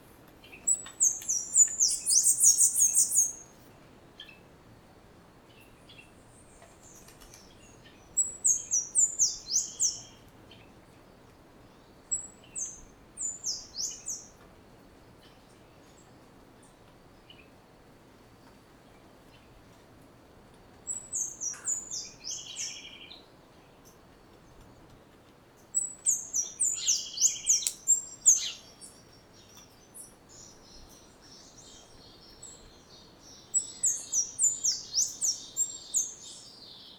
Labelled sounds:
Orange-headed Tanager (Thlypopsis sordida)
- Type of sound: song
- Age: adult
- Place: São Sebastião, Praia da Juréia São Paulo-SP Brasil, Brazil
- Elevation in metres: 10
- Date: 2022-09-26 7:18
- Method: in the hand